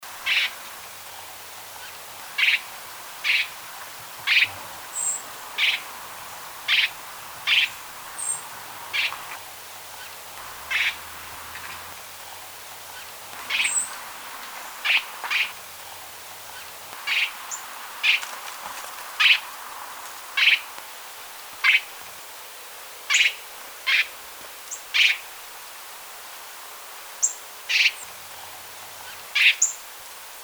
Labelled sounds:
Bewick's Wren (Thryomanes bewickii)
- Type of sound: call
- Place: Madera Canyon, Santa Cruz Co., Arizona, United States
- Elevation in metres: 1500
- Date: 2017-12-19 11:56